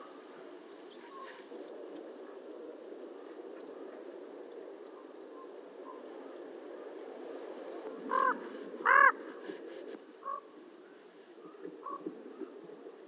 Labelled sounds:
Chihuahuan Raven (Corvus cryptoleucus)
- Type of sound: call